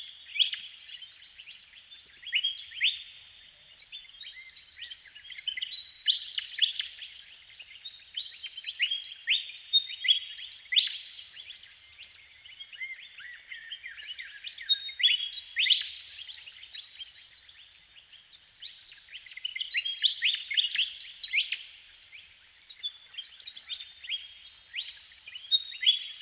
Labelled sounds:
Willie Wagtail (Rhipidura leucophrys)
- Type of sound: song